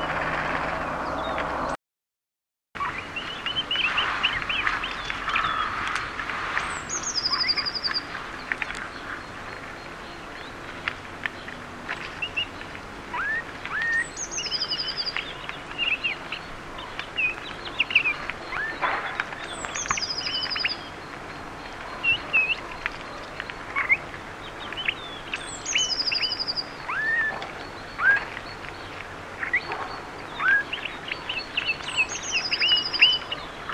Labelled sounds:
Pine Grosbeak (Pinicola enucleator)